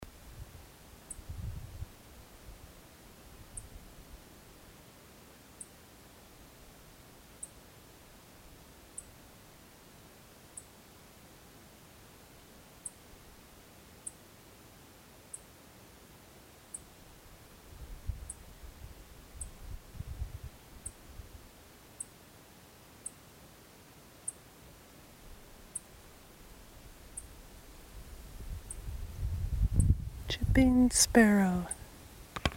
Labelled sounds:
Chipping Sparrow (Spizella passerina)
- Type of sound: call
- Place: Arizona (near Oracle), Pinal County, Arizona, United States
- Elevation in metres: 1300
- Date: 2017-01-08 09:30
- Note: Recording was not modified. Oracle State Park is a fair distance from the highway, but some traffic sound is audible. Habitat is oak woodland grasslands. Bird flushed from ground foraging and perched in a bare tree 8 feet of the ground and called steadily